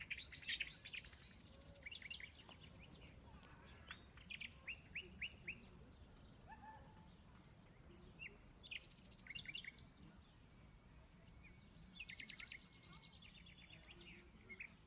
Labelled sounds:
Common Nightingale (Luscinia megarhynchos)
- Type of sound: song